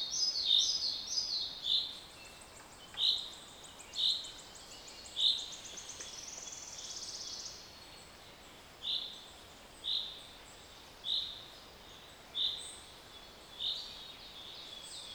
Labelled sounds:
Red-breasted Flycatcher (Ficedula parva)
- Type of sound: song